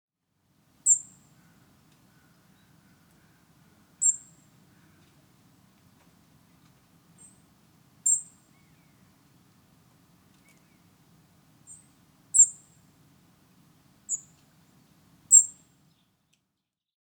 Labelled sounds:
European Robin (Erithacus rubecula)
- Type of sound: call
- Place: Cordes-sur-Ciel, Tarn, Occitanie, France
- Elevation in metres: 280
- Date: 2022-12-04 07:30
- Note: High-pass filtered. ls5 + stereo clippy am272